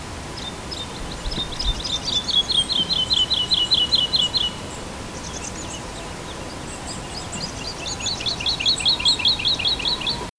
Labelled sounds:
Woodlark (Lullula arborea)
- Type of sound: song
- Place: Vila Pouca de Aguiar, Vila Real, Portugal
- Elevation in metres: 650
- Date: 2017-02-26 10:00